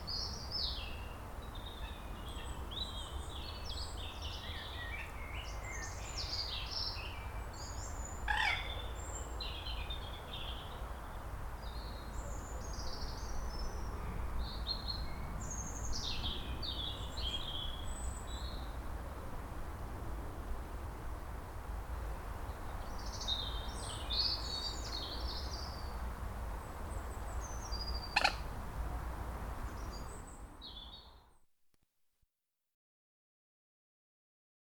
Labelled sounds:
Common Moorhen (Gallinula chloropus)